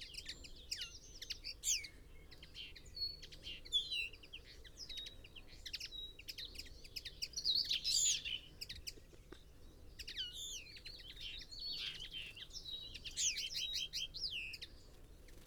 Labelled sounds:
Common Linnet (Linaria cannabina)
- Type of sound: song